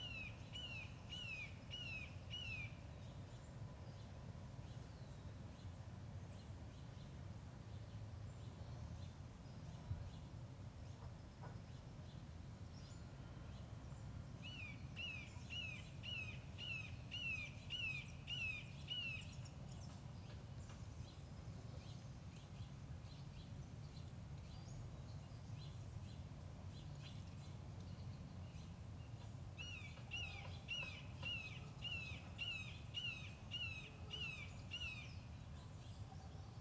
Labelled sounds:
Red-shouldered Hawk (Buteo lineatus)
- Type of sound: flight call